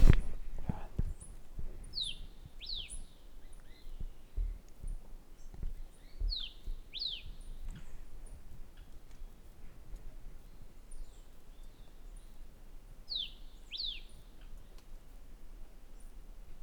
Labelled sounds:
Slaty Brushfinch (Atlapetes schistaceus)
- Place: Villamaría, Caldas, Colombia
- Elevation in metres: 2800
- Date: 2021-02-17 07:30